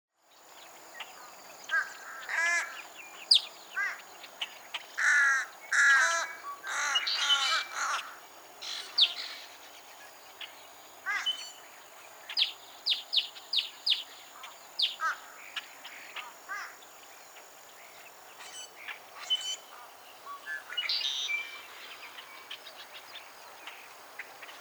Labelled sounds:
Fish Crow (Corvus ossifragus)
- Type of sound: flight call
- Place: Orlando Wetlands, Christmas, Orange County, Florida, United States
- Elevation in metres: 0
- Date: 2014-03-16 09:40
- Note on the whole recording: six Fish Crows on dead Sabal Palms over marsh, many Common Grackles on palms also